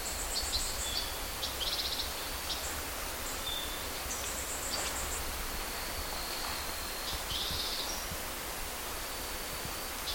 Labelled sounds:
Indonesian Serin (Chrysocorythus estherae)
- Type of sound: flight call
- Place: Lore Lindu National Park, Sulawesi, Indonesia
- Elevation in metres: 1900
- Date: 2013-09-30 10:30
- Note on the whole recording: A small group of ten or so birds flushing and circling around a alighting back to some trees just above us. This was recorded on the Anaso track above the helipad